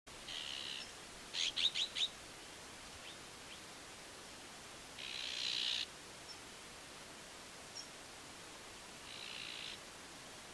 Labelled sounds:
Iberian Magpie (Cyanopica cooki)
- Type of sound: call
- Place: arroyo algarbe, hinojos, huelva, andalucía, Spain
- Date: 2015-12-10